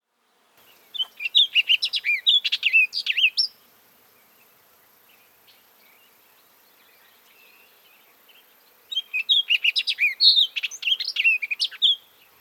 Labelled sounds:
Orchard Oriole (Icterus spurius)
- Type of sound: song
- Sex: male
- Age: adult
- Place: Post Rd Park, Marathon, Brewster County, Texas, United States
- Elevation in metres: 1200
- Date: 2022-05-15 12:10
- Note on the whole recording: Second-year male, with yellow plumage but black throat and face